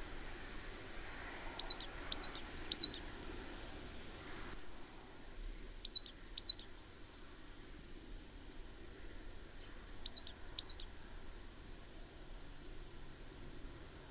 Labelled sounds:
Coal Tit (Periparus ater)
- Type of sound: song